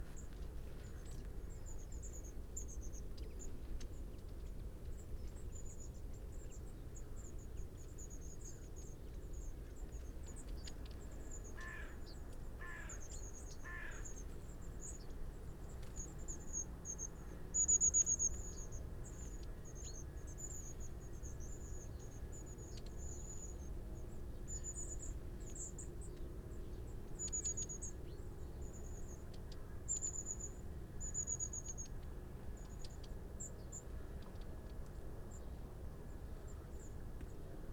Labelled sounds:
Long-tailed Tit (Aegithalos caudatus)
- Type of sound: call, flight call
- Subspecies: rosaceus
- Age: adult
- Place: Ryedale District, (near West Lutton), North Yorkshire, England, United Kingdom
- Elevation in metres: 90
- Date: 2019-10-28 08:19
- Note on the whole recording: Long-tailed tit call ... parabolic ... not filtered ... background noise